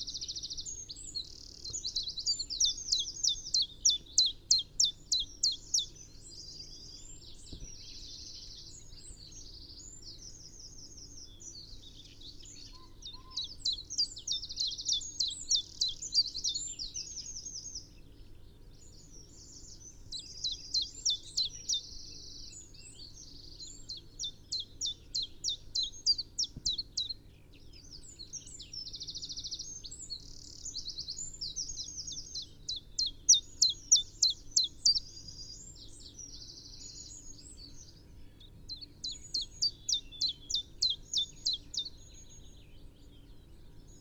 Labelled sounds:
Common Chiffchaff (Phylloscopus collybita)
- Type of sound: song